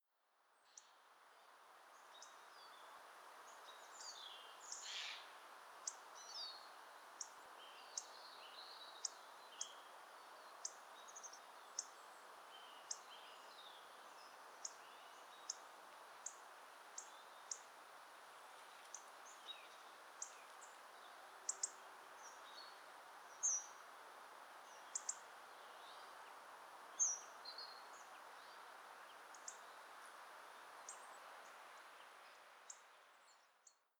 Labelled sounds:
Hawfinch (Coccothraustes coccothraustes)
- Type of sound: song
- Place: Hattem, Hattem, Gelderland, Netherlands
- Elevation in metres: 20
- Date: 2017-03-22 08:31